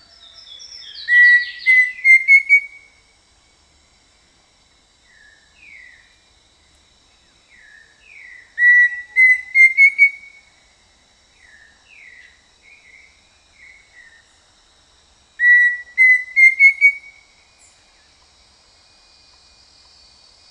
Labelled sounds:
Pheasant Cuckoo (Dromococcyx phasianellus)
- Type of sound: song